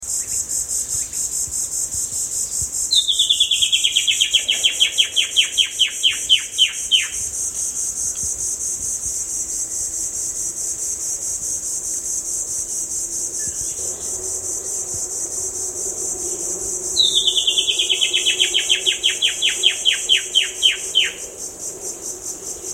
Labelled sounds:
White-bellied Antbird (Myrmeciza longipes)
- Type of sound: song
- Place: Old Gamboa Road, Panama Province, Panama
- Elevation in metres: 100
- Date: 2007-05-30 11:30